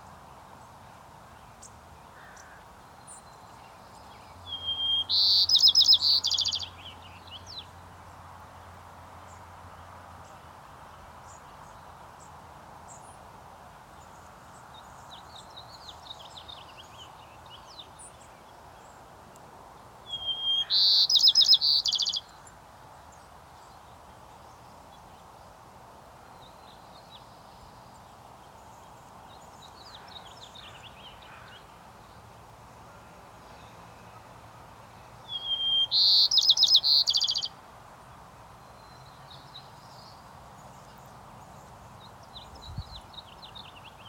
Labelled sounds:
White-crowned Sparrow (Zonotrichia leucophrys)
- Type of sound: song